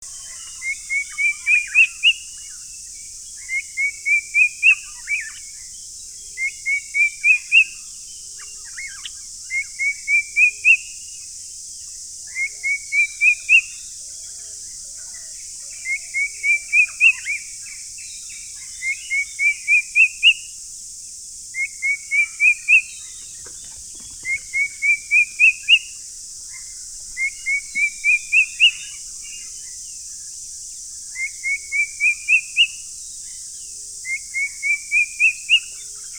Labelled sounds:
Square-tailed Drongo-Cuckoo (Surniculus lugubris)
- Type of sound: call
- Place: Bondla Wildlife Sanctuary, North Goa, Goa, India
- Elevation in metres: 320
- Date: 2010-04-30 07:30